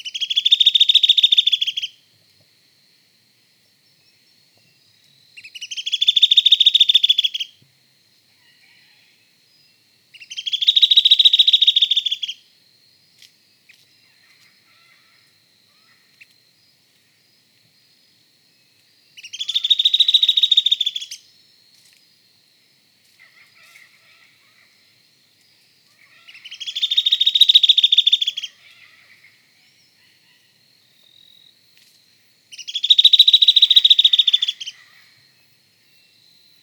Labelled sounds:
Scalloped Antbird (Myrmoderus ruficauda)
- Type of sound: song